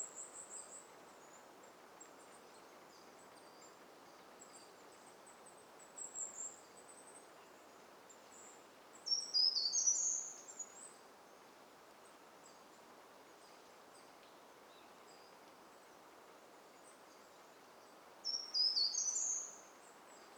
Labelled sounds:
Short-toed Treecreeper (Certhia brachydactyla)
- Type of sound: song